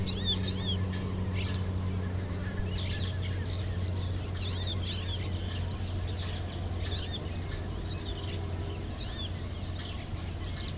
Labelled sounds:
Pygmy Sunbird (Hedydipna platura)
- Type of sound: call, song
- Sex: male
- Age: adult
- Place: University Campus, Maiduguri, Borno, Nigeria
- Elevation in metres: 340
- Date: 2020-10-20 07:00